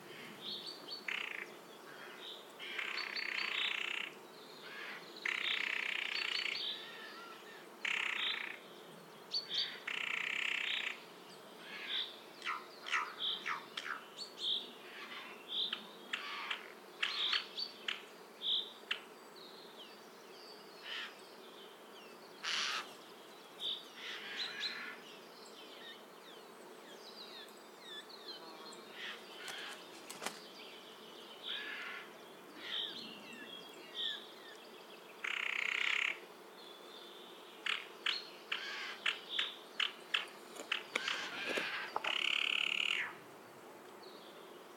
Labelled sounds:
Spotted Nutcracker (Nucifraga caryocatactes)
- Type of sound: aberrant, call
- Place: Stolowe Mts. NP, Radków, kłodzki, Województwo dolnośląskie, Poland
- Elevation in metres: 700
- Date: 2023-07-06 10:30